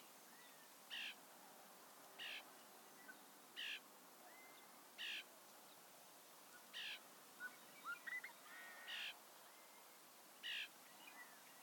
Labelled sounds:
Phainopepla (Phainopepla nitens)
- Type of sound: begging call